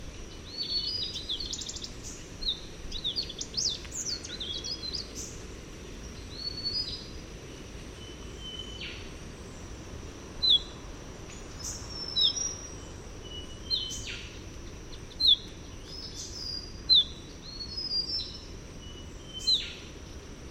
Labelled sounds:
Sulawesi Myzomela (Myzomela chloroptera)
- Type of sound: call, song
- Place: Tomohon Timur, Kota Tomohon, Sulawesi Utara, Indonesia
- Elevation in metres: 1200
- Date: 2017-07-31 08:00